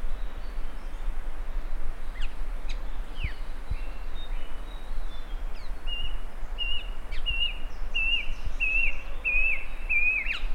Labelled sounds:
Brush Cuckoo (Cacomantis variolosus)
- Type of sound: song